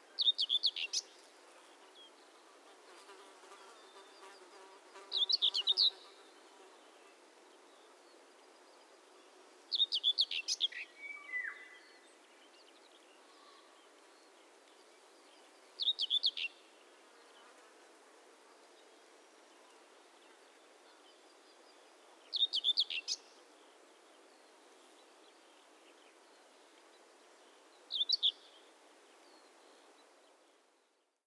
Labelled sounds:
Common Whitethroat (Curruca communis)